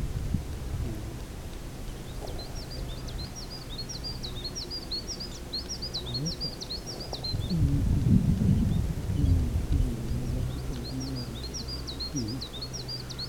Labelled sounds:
Common Chiffchaff (Phylloscopus collybita)
- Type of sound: song